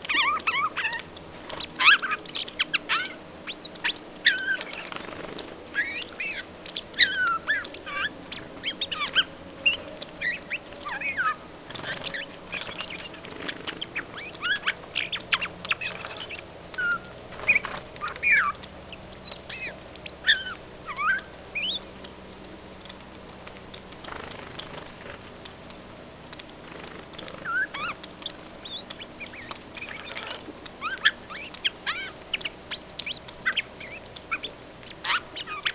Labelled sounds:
Siberian Jay (Perisoreus infaustus)
- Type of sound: subsong